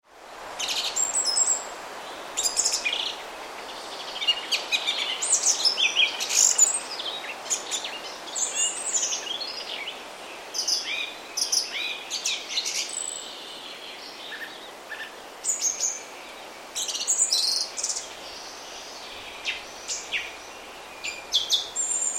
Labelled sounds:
Song Thrush (Turdus philomelos)
- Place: Sisalde, Ames, A Coruña, Galicia, Spain
- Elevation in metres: 30
- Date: 2021-05-09 12:30
- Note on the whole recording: High-pitched notes and wheezy warblings from a pair. (site E)